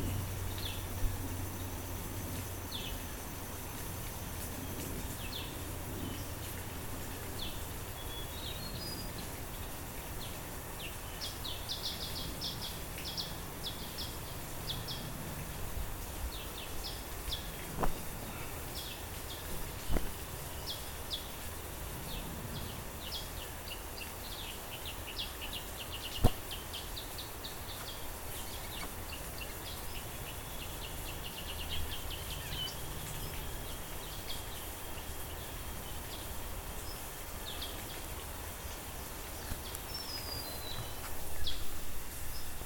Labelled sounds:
Fulvous-chested Jungle Flycatcher (Cyornis olivaceus)
- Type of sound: masl approx song